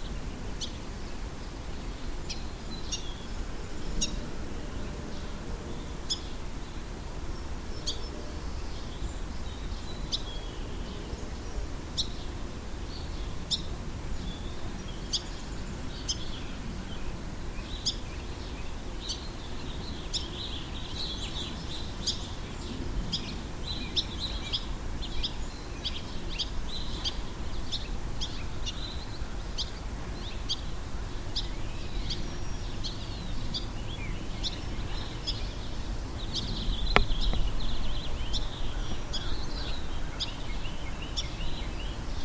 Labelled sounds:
Song Sparrow (Melospiza melodia)
- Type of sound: call